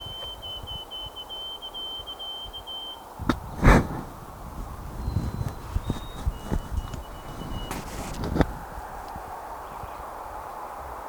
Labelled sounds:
White-throated Sparrow (Zonotrichia albicollis)
- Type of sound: song
- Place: Fort St John, Canada
- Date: 2016-06-09 08:04
- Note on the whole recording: Song type: Lascending. Stroph Type: Doublet